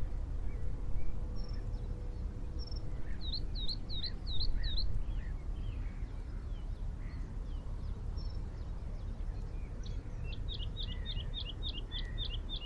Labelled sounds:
Bluethroat (Luscinia svecica)
- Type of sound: song